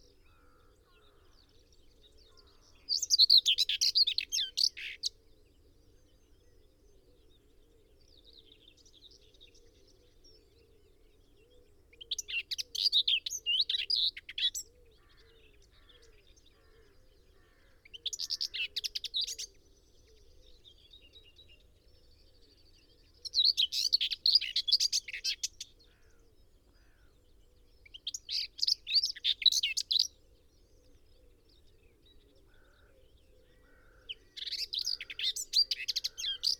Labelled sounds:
Common Whitethroat (Curruca communis)
- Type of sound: song